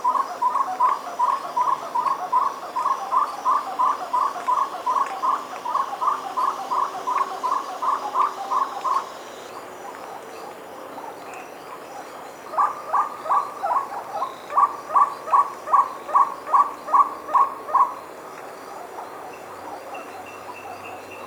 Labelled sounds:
Spot-winged Wood Quail (Odontophorus capueira)